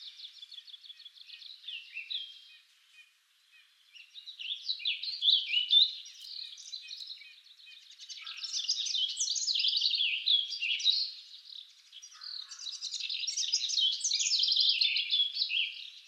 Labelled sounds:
Warbling Vireo (Vireo gilvus)
- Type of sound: song